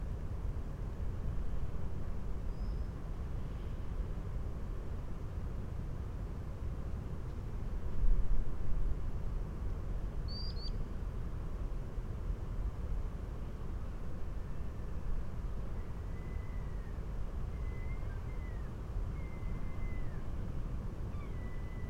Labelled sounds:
Common Sandpiper (Actitis hypoleucos)
- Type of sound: nocturnal flight call
- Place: Derrynafinnia, County Cork, Ireland
- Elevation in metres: 0
- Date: 2021-04-24 03:00